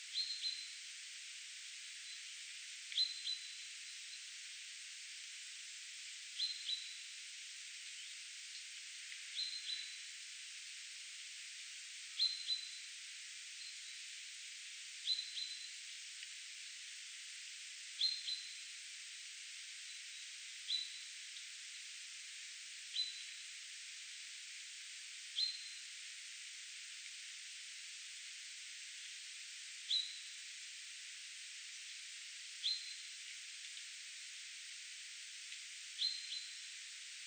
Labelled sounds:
Great Tit (Parus major)
- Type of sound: call